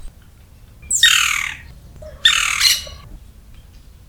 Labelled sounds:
Green-barred Woodpecker (Colaptes melanochloros)
- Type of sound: call
- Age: adult
- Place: Sede campestre da ADUFG, Hidrolândia, Goiás, Brazil
- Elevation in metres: 750
- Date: 2023-06-24 10:29
- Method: in the hand